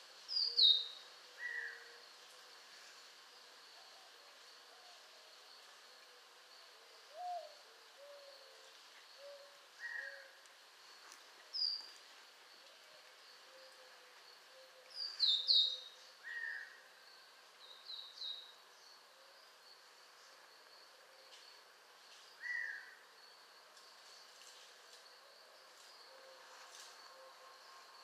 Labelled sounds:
Gambel's Quail (Callipepla gambelii)
- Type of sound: call